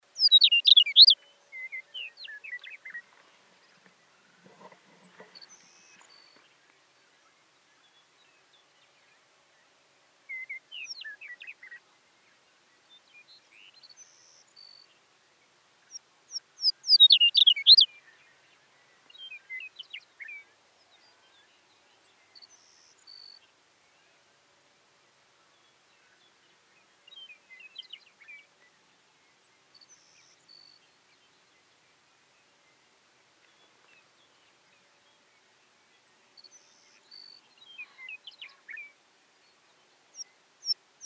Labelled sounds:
Chestnut-collared Longspur (Calcarius ornatus)
- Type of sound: call, song
- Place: Bowdoin National Wildlife Refuge, Phillips Co., Montana, United States
- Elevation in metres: 600
- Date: 2014-06-06 07:34
- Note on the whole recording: from a half-meter twig in short-grass prairie, includes high calls toward end, e.g. 1:25, like introductions to songs not started noted as different from any taped before, but overall this was hard to keep track of in this location with plenty of longspurs moving around, interacting